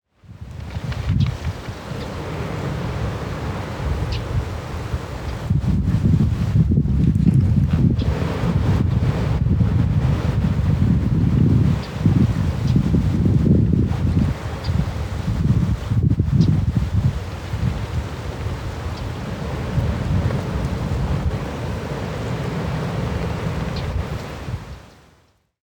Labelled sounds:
Belding's Yellowthroat (Geothlypis beldingi)
- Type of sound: call
- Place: Todos Santos, La Paz, Baja California Sur, Mexico
- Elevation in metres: 10
- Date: 2023-02-19 14:19
- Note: call notes from waters edge in vegitation, never saw this bird!